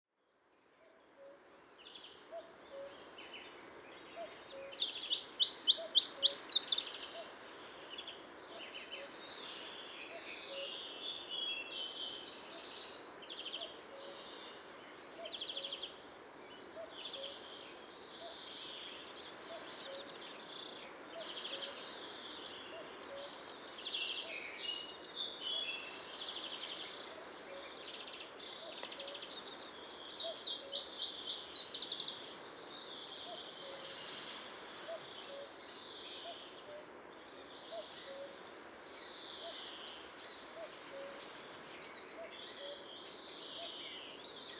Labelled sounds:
Iberian Chiffchaff (Phylloscopus ibericus)
- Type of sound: song
- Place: Vargö, Styrsö Göteborg, Sweden
- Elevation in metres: 10
- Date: 2015-05-20 10:58